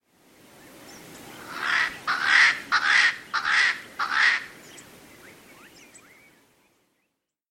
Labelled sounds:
Red-necked Spurfowl (Pternistis afer)
- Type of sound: call
- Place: Kap River Nature Reserve, Western District, Eastern Cape, South Africa
- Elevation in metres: 90
- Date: 2019-09-29 07:08
- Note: Calling from heavy vegetation on the edge of valley thicket